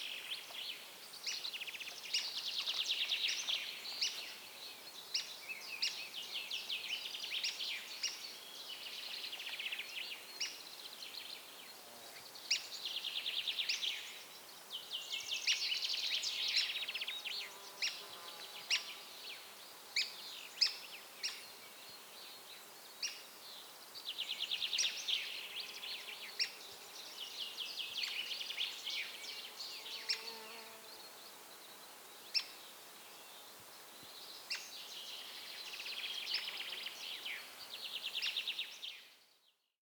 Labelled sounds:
Great Spotted Woodpecker (Dendrocopos major)
- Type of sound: call